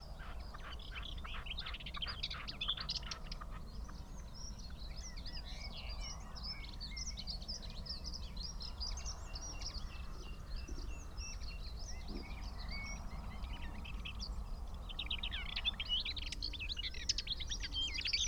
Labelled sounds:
Lesser Whitethroat (Curruca curruca)
- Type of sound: song
- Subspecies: curruca
- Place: Ryedale District (near Helperthorpe), North Yorkshire, England, United Kingdom
- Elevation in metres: 80
- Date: 2023-05-14 06:47